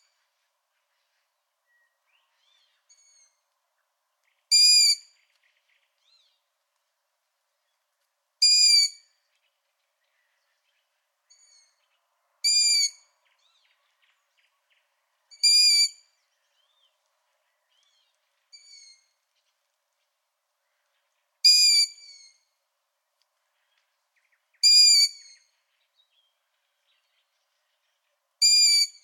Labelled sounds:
Long-eared Owl (Asio otus)
- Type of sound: begging call